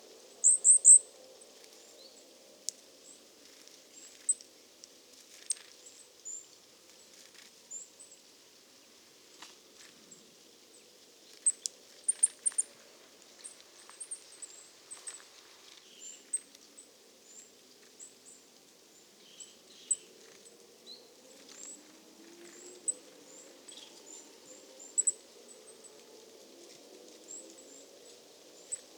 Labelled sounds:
Goldcrest (Regulus regulus)
- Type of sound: flight call
- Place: Rambouillet, Yvelines, Île-de-France, France
- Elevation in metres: 170
- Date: 2020-03-07 07:00